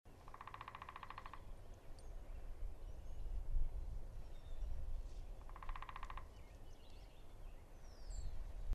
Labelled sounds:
Downy Woodpecker (Dryobates pubescens)
- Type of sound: drumming
- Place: Riviera Rd, backyard, United States
- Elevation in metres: 320
- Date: 2015-03-31 00:00